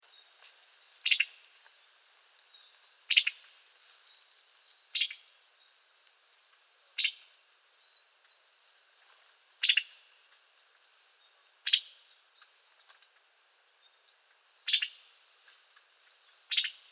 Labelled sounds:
Summer Tanager (Piranga rubra)
- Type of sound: call
- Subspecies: cooperi
- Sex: male
- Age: adult
- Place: Las Cienegas NCA (lower Cienega Creek), Pima County, Arizona, United States
- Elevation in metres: 1300
- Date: 2020-09-24 06:01
- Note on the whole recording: adult male calling before sunrise from the canopy of a cottonwood; strongly suspected to be local breeder, not a migrant